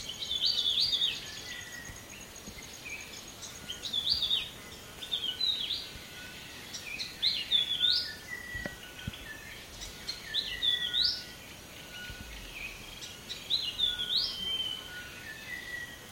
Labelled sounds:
Livingstone's Flycatcher (Erythrocercus livingstonei)
- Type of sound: song
- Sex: male, uncertain
- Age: adult
- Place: Mutulanganga area, Southern province, Zambia
- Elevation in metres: 440
- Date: 2019-01-05 07:00
- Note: Soft calls given while foraging in the high canopy of a tropical thicket